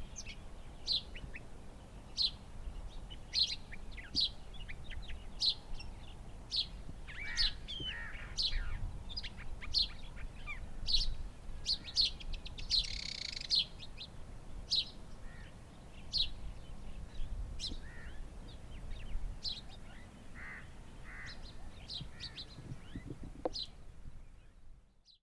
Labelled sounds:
Bay-backed Shrike (Lanius vittatus)
- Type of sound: song